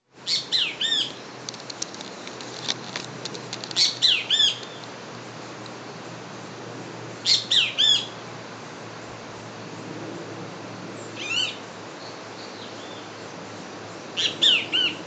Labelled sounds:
Great Kiskadee (Pitangus sulphuratus)
- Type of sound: song
- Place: Santa María, Boyacá, Colombia
- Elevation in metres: 800
- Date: 2016-04-21 08:30